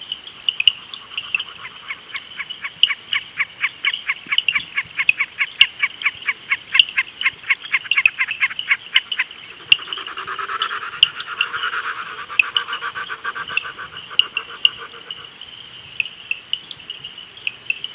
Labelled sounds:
Noble Snipe (Gallinago nobilis)
- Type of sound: call, song
- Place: Loja: Cerro Acanamá, Ecuador
- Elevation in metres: 3100
- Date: 1992-11-06 5:25